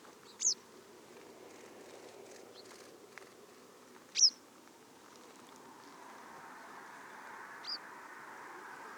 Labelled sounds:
Western Yellow Wagtail (Motacilla flava)
- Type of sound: flight call
- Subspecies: leucocephala
- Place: Tsagaan Burgaasanii Hüryee, Zereg, Khovd, Mongolia
- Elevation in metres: 1100
- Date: 2022-09-02 17:30